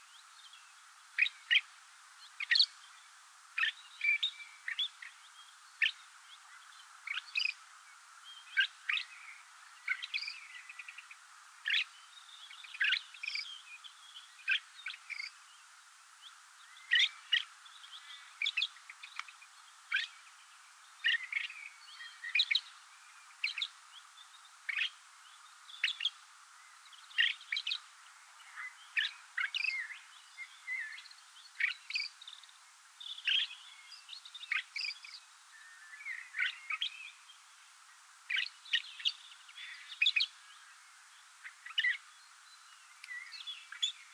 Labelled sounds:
Great Grey Shrike (Lanius excubitor)